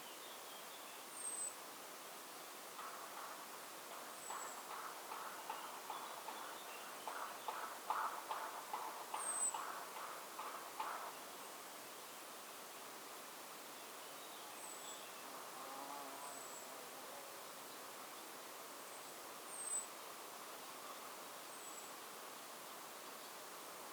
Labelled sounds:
European Robin (Erithacus rubecula)
- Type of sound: call